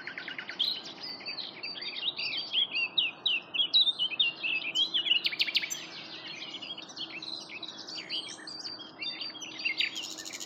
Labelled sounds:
Common Nightingale (Luscinia megarhynchos)
- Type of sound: song